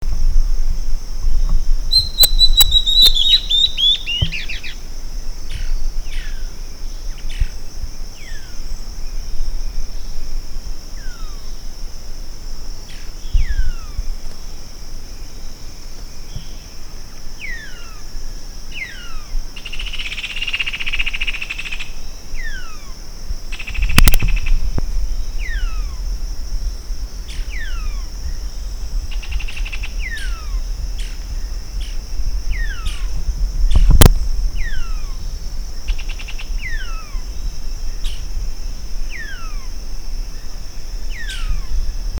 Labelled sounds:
Southern Chestnut-tailed Antbird (Sciaphylax hemimelaena)
- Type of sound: call, song
- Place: Ramal Seringal Cachoeira, Xapuri, Acre, Brazil
- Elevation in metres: 260
- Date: 2013-06-24 07:00